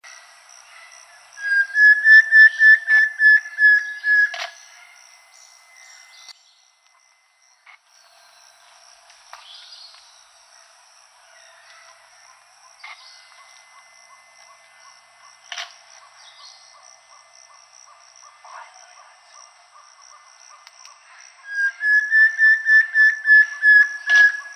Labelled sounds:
Streak-chested Antpitta (Hylopezus perspicillatus)
- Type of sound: song
- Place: Pipeline Road, Colon, Panama
- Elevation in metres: 150
- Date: 2010-04-24